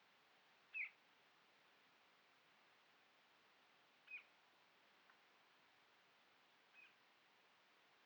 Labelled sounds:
Ruddy Turnstone (Arenaria interpres)
- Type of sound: flight call
- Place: Arnhem, Arnhem, Gelderland, Netherlands
- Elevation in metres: 10
- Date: 2017-09-01 01:26